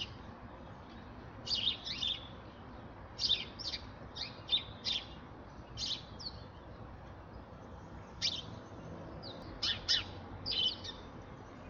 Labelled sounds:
Italian Sparrow (Passer italiae)